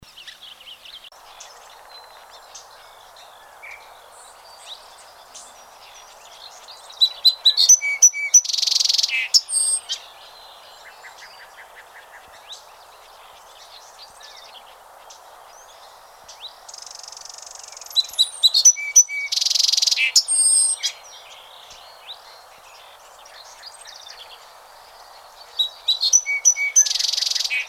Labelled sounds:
Song Sparrow (Melospiza melodia)
- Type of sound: song
- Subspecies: heermanni
- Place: Hidden Valley Nature Center, Riverside, Riverside County, California, United States
- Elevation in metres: 220
- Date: 1999-04-23 09:15